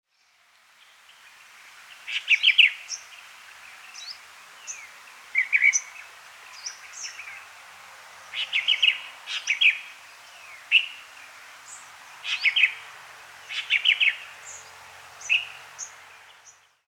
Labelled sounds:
Jerdon's Leafbird (Chloropsis jerdoni)
- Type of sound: song
- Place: Nagarhole National Park, Karnataka, India
- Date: 2002-11-24